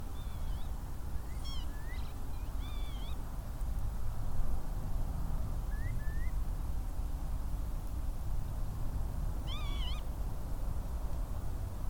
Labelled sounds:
Northern Lapwing (Vanellus vanellus)
- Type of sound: nocturnal flight call
- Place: Great Britain, North Yorkshire, England, United Kingdom
- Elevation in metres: 30
- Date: 2021-04-16 01:00